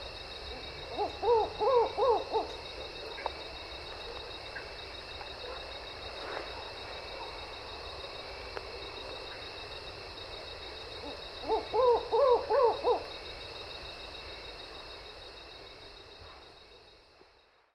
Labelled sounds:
Mottled Owl (Strix virgata)
- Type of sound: song